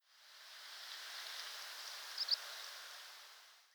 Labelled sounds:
Meadow Pipit (Anthus pratensis)
- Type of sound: nocturnal flight call
- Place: Tarnos, Landes, Nouvelle-Aquitaine, France
- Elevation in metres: 40
- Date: 2021-04-15 06:25